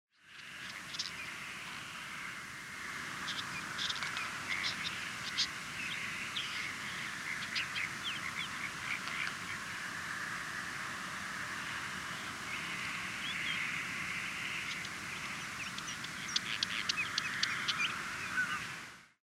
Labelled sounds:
Tractrac Chat (Emarginata tractrac)